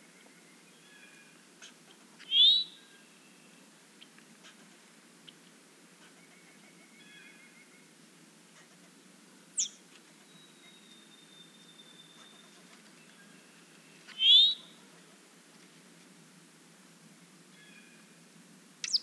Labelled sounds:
Eastern Towhee (Pipilo erythrophthalmus)